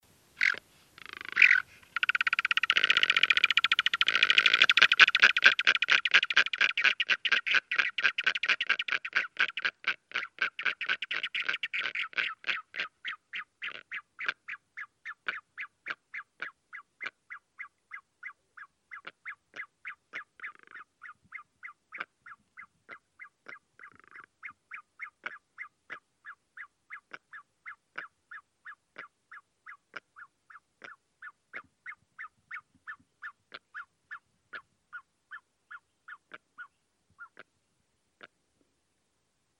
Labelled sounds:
Flying Steamer Duck (Tachyeres patachonicus)
- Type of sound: call, song
- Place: Laguna Verde, Porvenir, XII Region, Chile
- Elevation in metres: 10
- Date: 2015-04-15 10:00
- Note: song and calls from pair. High pitched calls from male. Grunts from female